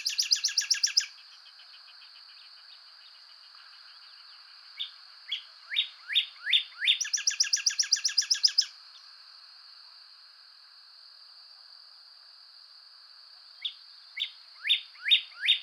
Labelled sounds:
Northern Cardinal (Cardinalis cardinalis)
- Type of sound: song